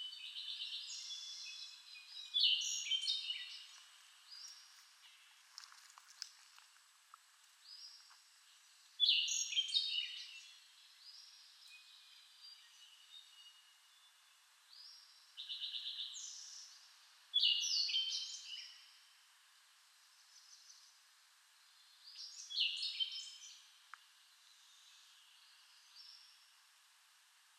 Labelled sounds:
Orange-billed Nightingale-Thrush (Catharus aurantiirostris)
- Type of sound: song